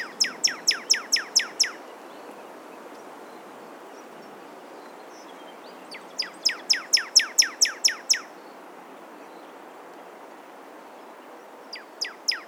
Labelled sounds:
Pyrrhuloxia (Cardinalis sinuatus)
- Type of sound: song